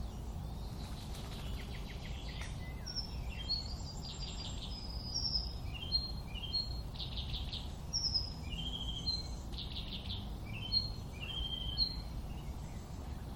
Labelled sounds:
Blyth's Reed Warbler (Acrocephalus dumetorum)
- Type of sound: song
- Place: Region Hannover (near Langenhagen), Niedersachsen, Germany
- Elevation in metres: 50
- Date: 2021-06-24 06:11